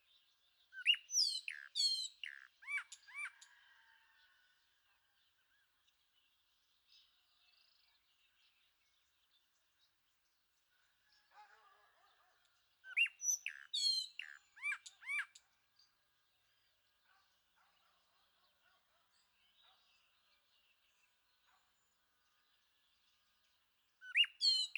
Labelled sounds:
Blue Mockingbird (Melanotis caerulescens)
- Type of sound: song